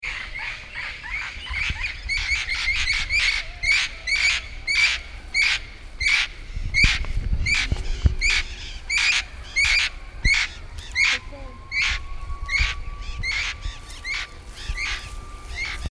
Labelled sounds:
Orange-winged Amazon (Amazona amazonica)
- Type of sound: flight call
- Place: Iporá, State of Goiás, Brazil
- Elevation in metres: 650
- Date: 2012-06-20 06:52
- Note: Specimen was recorded in Fazenda Tamanduá. I thank Stella K. Moreira and Kelma A. Santos to the help during fieldwork